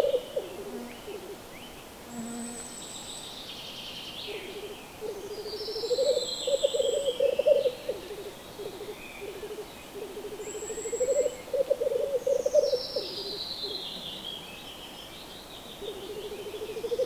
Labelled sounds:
Black Grouse (Lyrurus tetrix)
- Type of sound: song